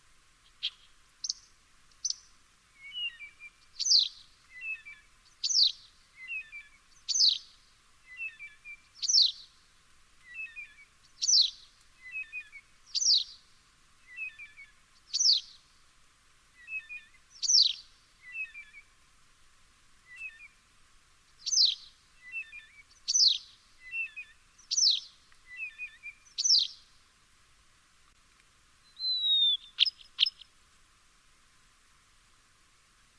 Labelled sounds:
Blyth's Reed Warbler (Acrocephalus dumetorum)
- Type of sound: song